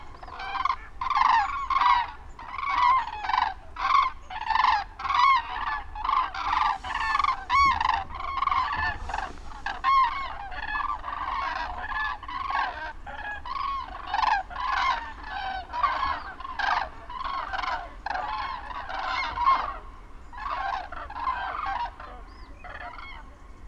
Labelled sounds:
Common Crane (Grus grus)
- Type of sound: flight call
- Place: Arrondissement du Blanc (near Saint-Michel-en-Brenne), Indre, Centre-Val de Loire, France
- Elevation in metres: 90
- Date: 2023-11-25 17:32
- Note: In flight, before joining the roost